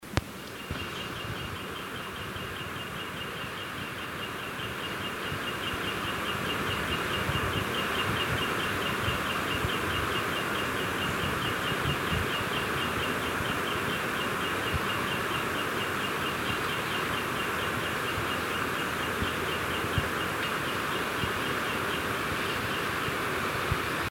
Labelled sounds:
El Oro Tapaculo (Scytalopus robbinsi)
- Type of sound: song
- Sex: male
- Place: Guayas: above Naranjal on Molleturo road, Ecuador
- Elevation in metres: 890
- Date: 1990-09-27
- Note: Original tape VIIB 329-334